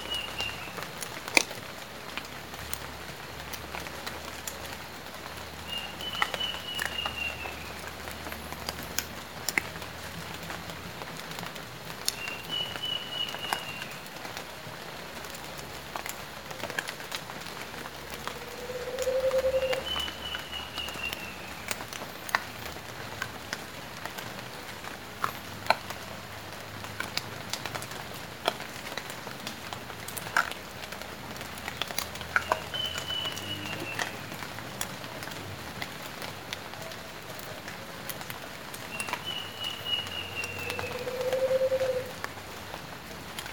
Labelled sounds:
Scaled Antpitta (Grallaria guatimalensis)
- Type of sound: song